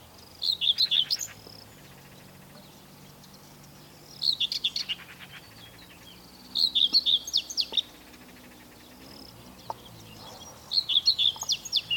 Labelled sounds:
Common Whitethroat (Curruca communis)